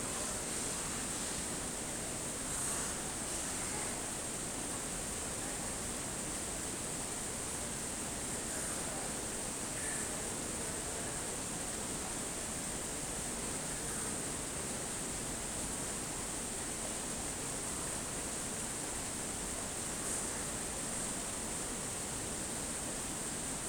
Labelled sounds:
Oilbird (Steatornis caripensis)
- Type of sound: flight call
- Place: Encañonado de los Tayos Puellaro, Distrito Metropolitano de Quito, Pichincha, Ecuador
- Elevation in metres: 2000
- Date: 2021-07-14 10:30